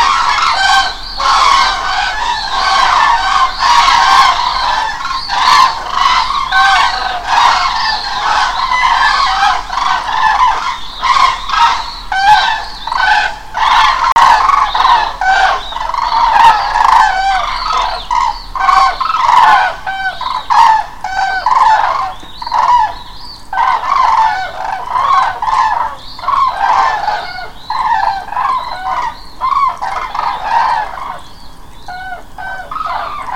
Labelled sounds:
Common Crane (Grus grus)